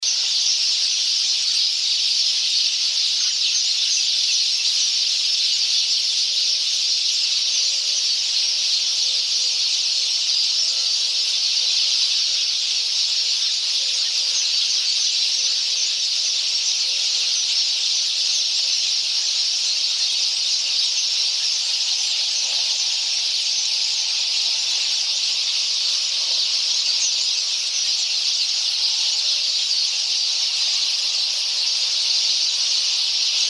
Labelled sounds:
Spanish Sparrow (Passer hispaniolensis)
- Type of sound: call, song
- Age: adult
- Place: Tajo - Salor (near Monroy), Cáceres, Extremadura, Spain
- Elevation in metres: 440
- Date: 2022-04-03 10:08
- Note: flock of 100s sunbathing in pine trees with house sparrows